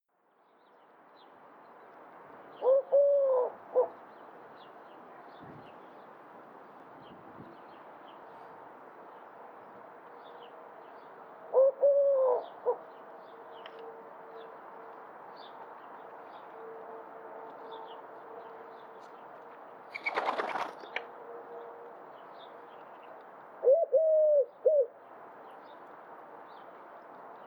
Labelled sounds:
Eurasian Collared Dove (Streptopelia decaocto)
- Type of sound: call, song
- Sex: female, male
- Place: Arnhem, Arnhem, Gelderland, Netherlands
- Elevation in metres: 10
- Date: 2017-03-01 07:30
- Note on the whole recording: Loud and Clear, visiting an occupied nest